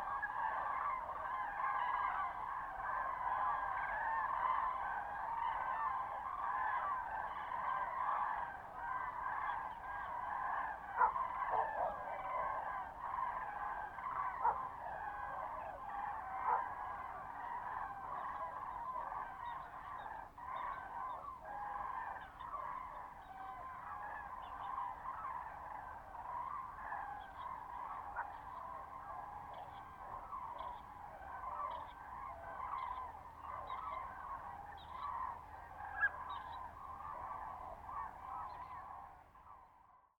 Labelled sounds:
Common Crane (Grus grus)
- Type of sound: flight call